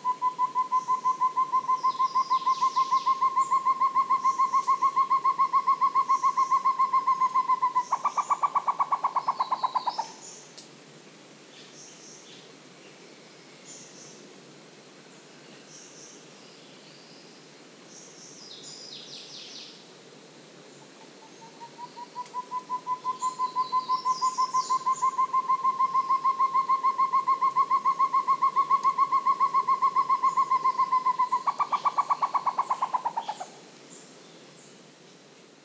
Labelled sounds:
Short-tailed Antthrush (Chamaeza campanisona)
- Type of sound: song